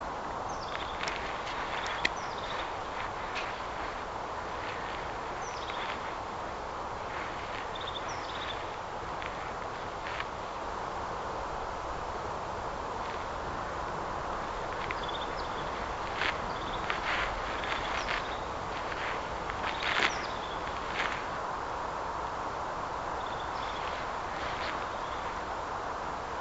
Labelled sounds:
European Crested Tit (Lophophanes cristatus)
- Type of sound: call
- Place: Russian Federation Urzhumka, Russian Federation
- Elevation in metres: 60
- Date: 2012-11-18 11:00